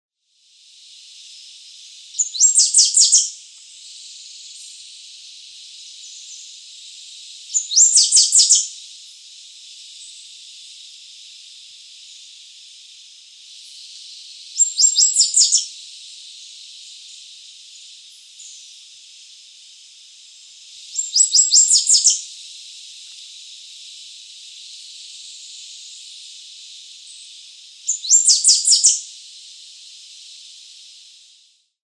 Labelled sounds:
Ochre-breasted Brushfinch (Atlapetes semirufus)
- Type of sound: song
- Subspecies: denisei
- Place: Caripe area, Monagas, Venezuela
- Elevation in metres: 900
- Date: 1994-08-28 10:00
- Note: ID certainty 100%. (Archiv. tape 12 side A track 4 seq. A)